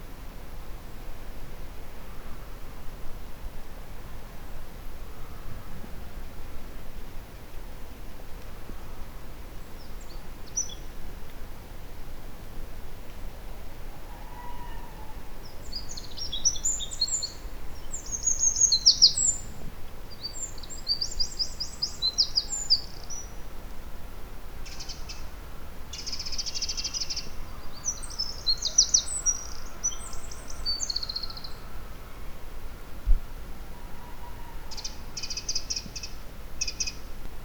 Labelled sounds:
Eurasian Wren (Troglodytes troglodytes)